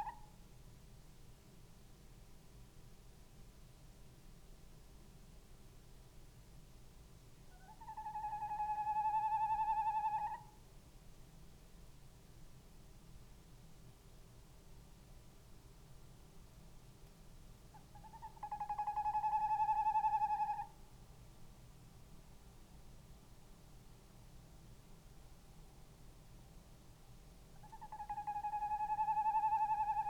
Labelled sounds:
Tawny Owl (Strix aluco)